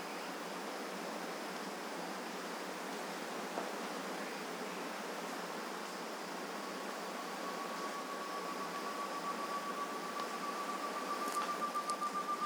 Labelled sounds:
Cryptic Antthrush (Chamaeza meruloides)
- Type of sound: song